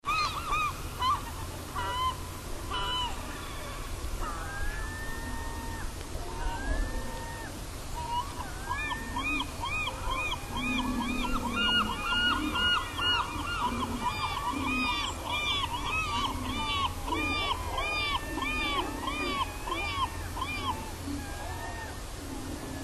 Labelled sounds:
Glaucous-winged Gull (Larus glaucescens)
- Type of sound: call
- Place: Rocky Point Bird Observatory, Metchosin, Vancouver Island, BC, Canada
- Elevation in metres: 0
- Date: 2011-08-22 06:30